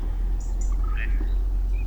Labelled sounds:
Gadwall (Mareca strepera)
- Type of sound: call
- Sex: male
- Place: Arrondissement du Blanc (near Saint-Michel-en-Brenne), Indre, Centre-Val de Loire, France
- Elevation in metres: 90
- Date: 2023-11-25 17:30